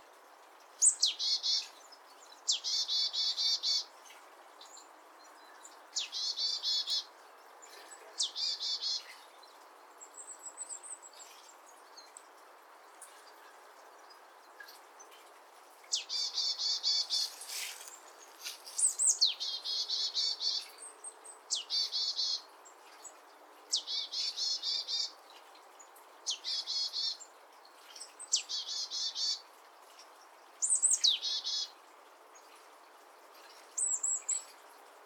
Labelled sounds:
Marsh Tit (Poecile palustris)
- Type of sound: call
- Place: Gemeinde Schlins (near Schlins), Feldkirch, Vorarlberg, Austria
- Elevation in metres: 550
- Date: 2013-12-19